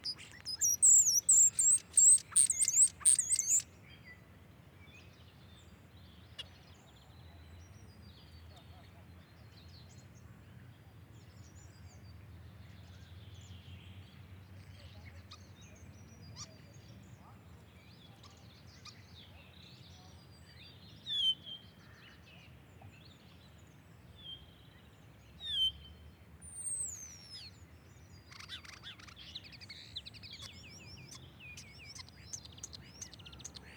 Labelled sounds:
Common Starling (Sturnus vulgaris)
- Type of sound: song